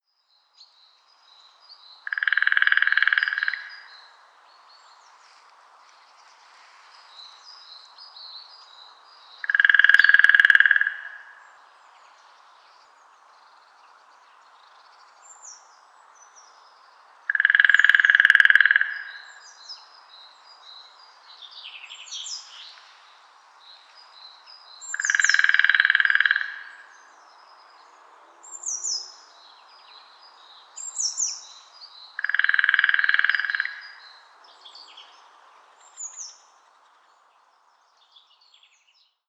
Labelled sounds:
Lesser Spotted Woodpecker (Dryobates minor)
- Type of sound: drumming
- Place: Rozendaal, Rozendaal, Gelderland, Netherlands
- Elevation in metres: 70
- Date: 2019-02-17 11:47